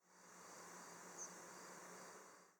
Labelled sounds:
Spotted Flycatcher (Muscicapa striata)
- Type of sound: nocturnal flight call
- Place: Baix Camp (near Riudecols), Tarragona, Catalunya, Spain
- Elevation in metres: 320
- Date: 2020-08-27 05:30